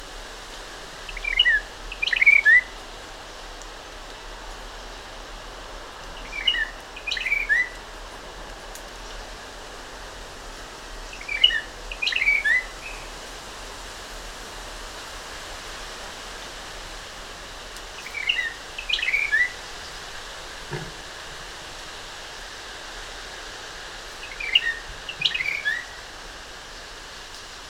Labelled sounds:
White-bellied Wren (Uropsila leucogastra)
- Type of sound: song
- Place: Chemuyil predio el venado Tulum, Quintana Roo, Mexico
- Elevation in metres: 10
- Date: 2019-05-03 10:30
- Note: wildtronics mono amplified Tascam DR05 first put as carolina wren and thanks to Nathan, corrected to Uropsila